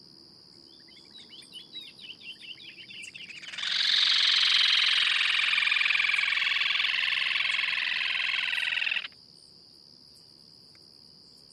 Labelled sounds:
White-throated Crake (Laterallus albigularis)
- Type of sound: song
- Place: El Oro: upper Buenaventura reserve, Ecuador
- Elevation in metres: 900
- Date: 2015-07-11 07:30